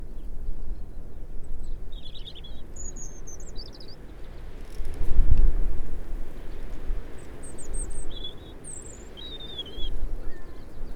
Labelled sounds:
European Robin (Erithacus rubecula)
- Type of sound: song
- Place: Ryedale District (near West Lutton), North Yorkshire, England, United Kingdom
- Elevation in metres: 100
- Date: 2016-02-22 08:53